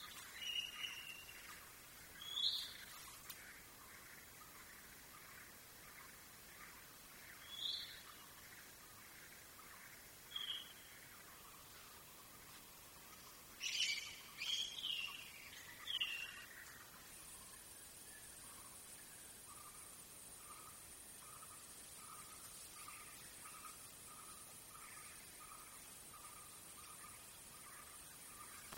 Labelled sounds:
Indochinese Green Magpie (Cissa hypoleuca)